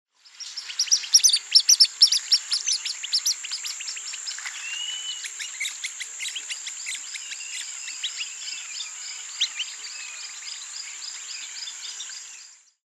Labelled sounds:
African Pygmy Goose (Nettapus auritus)
- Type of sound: call, display call
- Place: Lake Awassa, Ethiopia
- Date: 2015-12-17 8:00
- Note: Calls with one bird making up and down neck movements